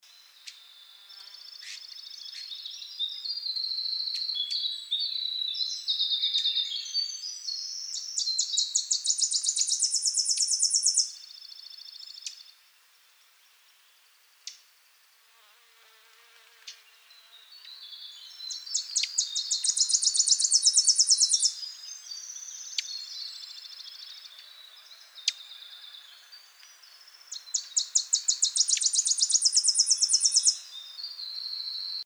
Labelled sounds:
Lincoln's Sparrow (Melospiza lincolnii)
- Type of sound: call
- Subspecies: lincolnii
- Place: Beaver Lake Recreation Site, Liard Highway Km 10, British Columbia, Canada
- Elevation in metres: 550
- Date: 2014-06-15 05:59
- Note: 1st recording of this individual; I think the little growls are Lincoln's as well